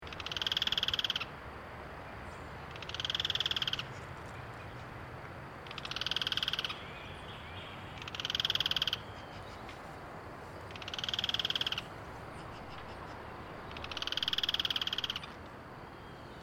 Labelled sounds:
Yellow-chinned Spinetail (Certhiaxis cinnamomeus)
- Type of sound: call
- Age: adult
- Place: Foz do Iguaçu, Foz do Iguaçu, Paraná, Brazil
- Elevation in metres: 180
- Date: 2020-05-16 09:05